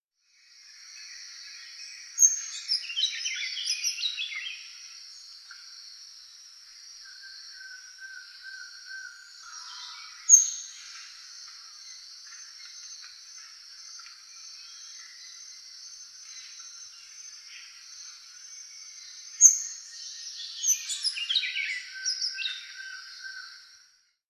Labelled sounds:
Buff-throated Saltator (Saltator maximus)
- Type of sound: song
- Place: Amazon Manu Lodge, Madre de Dios, Peru
- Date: 2009-07-23 07:30
- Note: ID certainty 100%. (Archiv. tape 543 side A track 110 seq. A)